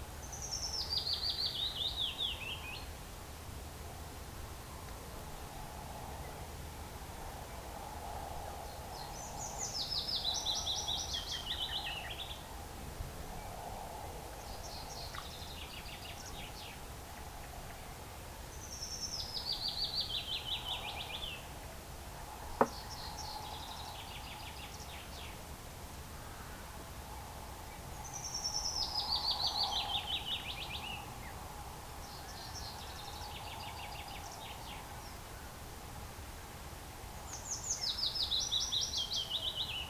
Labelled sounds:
Willow Warbler (Phylloscopus trochilus)
- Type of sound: song